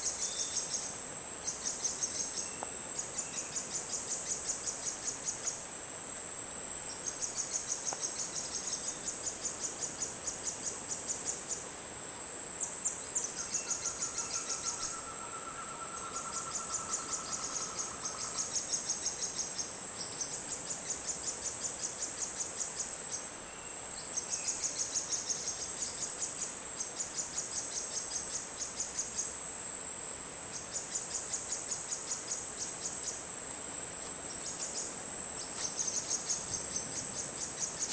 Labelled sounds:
Checker-throated Stipplethroat (Epinecrophylla fulviventris)
- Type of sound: call